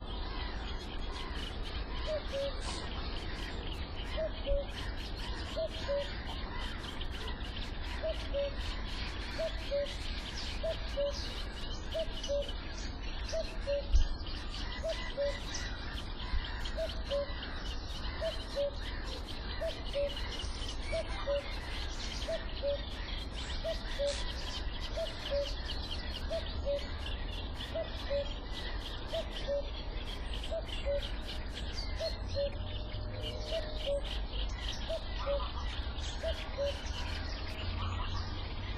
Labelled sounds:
Common Cuckoo (Cuculus canorus)
- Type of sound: song
- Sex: female, male
- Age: adult
- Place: Úherce, Plzeň-North District, Plzeň Region, Czech Republic
- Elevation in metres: 320
- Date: 2023-06-25 05:30